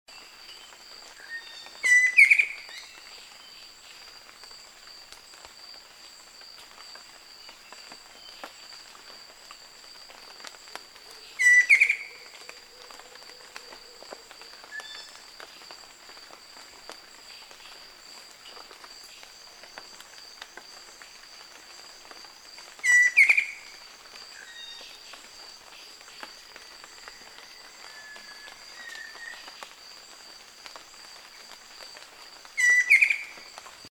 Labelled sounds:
Hook-billed Kingfisher (Melidora macrorrhina)
- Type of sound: song
- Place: Varirata National Park, National Capital District, Papua New Guinea
- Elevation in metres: 700
- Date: 2008-08-28 07:00